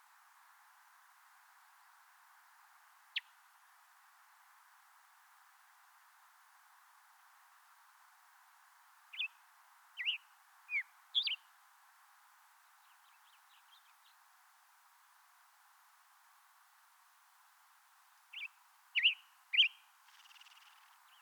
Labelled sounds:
Hepatic Tanager (Piranga hepatica)
- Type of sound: song